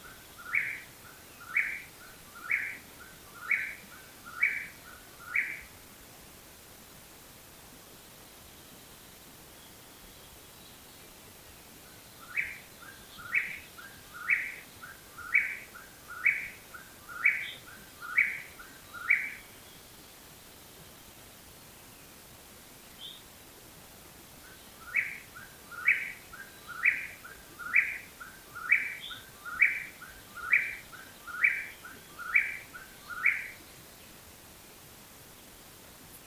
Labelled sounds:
Eastern Whip-poor-will (Antrostomus vociferus)
- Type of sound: song